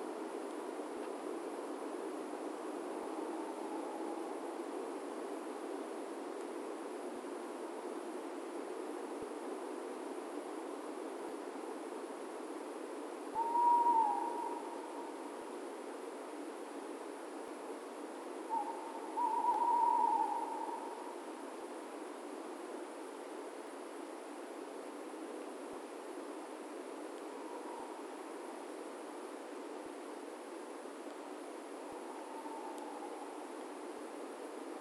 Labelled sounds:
Tawny Owl (Strix aluco)